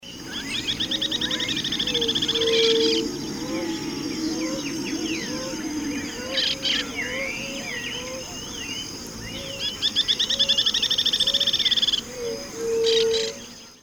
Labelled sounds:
Cinereous-breasted Spinetail (Synallaxis hypospodia)
- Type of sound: song
- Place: Passo do Lontra, Pantanal de Miranda, MS, Brazil
- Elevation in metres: 90
- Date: 2000-01-14 06:30